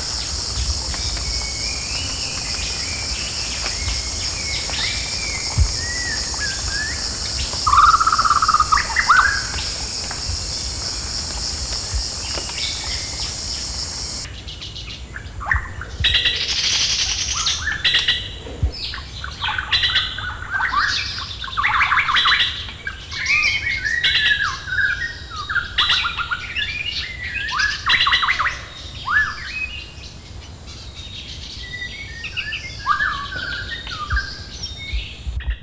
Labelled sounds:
White-crowned Shama (Copsychus stricklandii)
- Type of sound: song